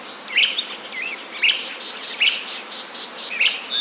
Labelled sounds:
Nutting's Flycatcher (Myiarchus nuttingi)
- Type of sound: call
- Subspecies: inquietus
- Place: Bill Williams River NWR, Mohave County, Arizona, United States
- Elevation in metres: 150
- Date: 2014-04-12 07:40
- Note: Part of a longer cut (which includes XC289020 and XC289021)and calling for longer but clipped to exclude background calling. High pass filter ran and amplified. Edge of a tamarisk/cottonwood/willow area with a mesquite edge